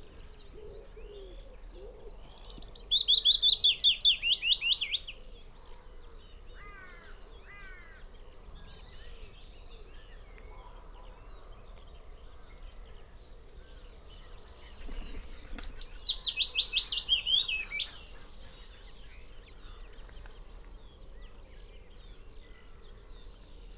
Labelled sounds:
Willow Warbler (Phylloscopus trochilus)
- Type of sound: song